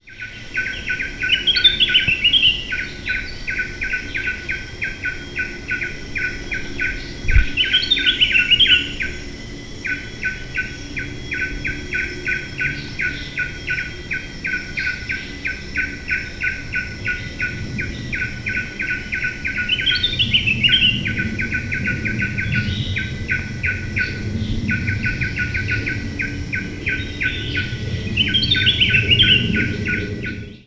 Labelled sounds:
Spectacled Bulbul (Ixodia erythropthalmos)
- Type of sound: song
- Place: Ban Nai Chong 'pylon line forest', Thailand
- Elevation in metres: 80
- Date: 1990-05-06